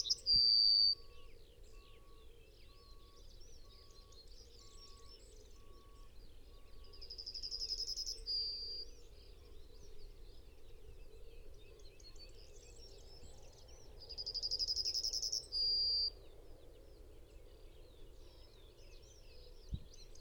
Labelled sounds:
Yellowhammer (Emberiza citrinella)
- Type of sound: song